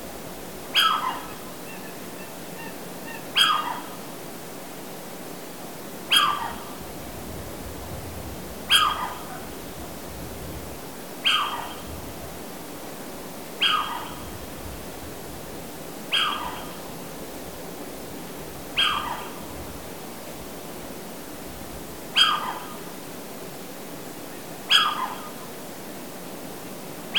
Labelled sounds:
Little Owl (Athene noctua)
- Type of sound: call